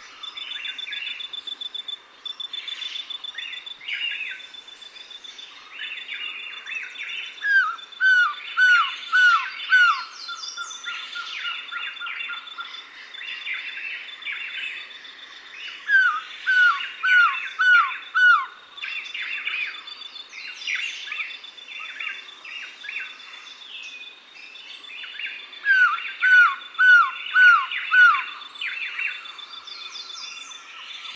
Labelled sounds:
Black-throated Trogon (Trogon rufus)
- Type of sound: song